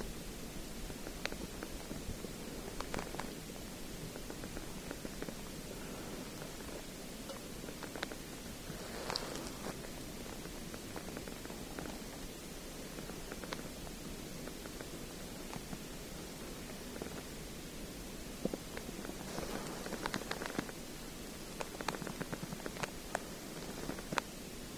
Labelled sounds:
Ural Owl (Strix uralensis)
- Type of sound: song